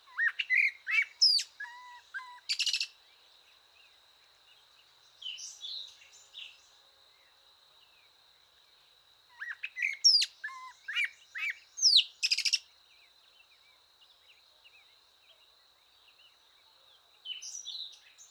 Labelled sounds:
Blue Mockingbird (Melanotis caerulescens)